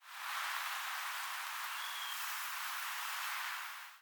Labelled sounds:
Water Rail (Rallus aquaticus)
- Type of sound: nocturnal flight call
- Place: Ventotene, Provincia di Latina, Lazio, Italy
- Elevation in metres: 30
- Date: 2021-10-28 00:17